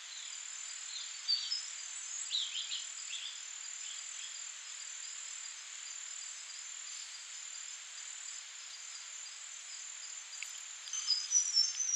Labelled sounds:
Grey Fantail (Rhipidura albiscapa)
- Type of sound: song